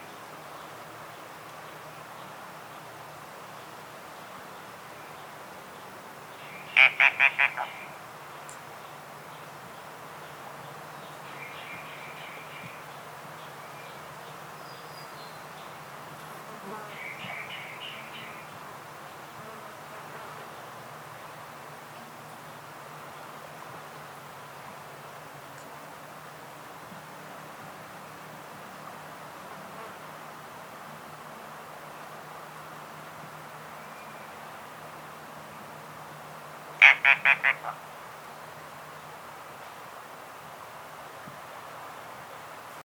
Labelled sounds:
Mangrove Cuckoo (Coccyzus minor)
- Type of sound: song